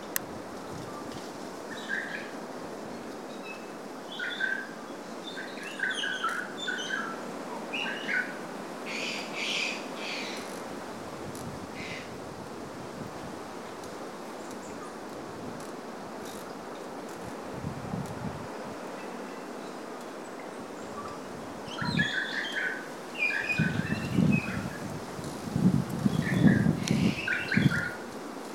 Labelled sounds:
New Zealand Kaka (Nestor meridionalis)